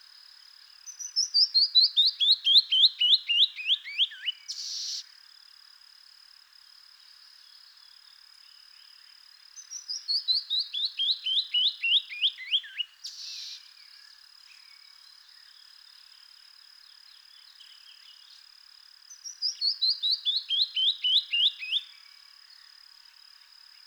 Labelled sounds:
Canyon Wren (Catherpes mexicanus)
- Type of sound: song